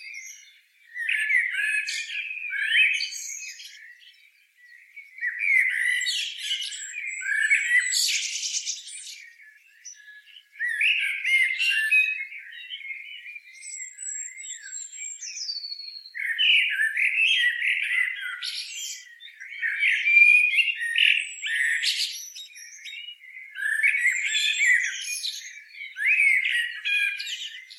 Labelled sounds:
Common Blackbird (Turdus merula)
- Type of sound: song